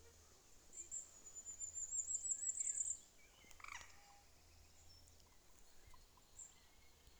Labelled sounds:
Common Firecrest (Regulus ignicapilla)
- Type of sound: song
- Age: adult
- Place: Lynford Arboretum, Norfolk, England, United Kingdom
- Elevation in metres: 20
- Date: 2020-05-27 11:00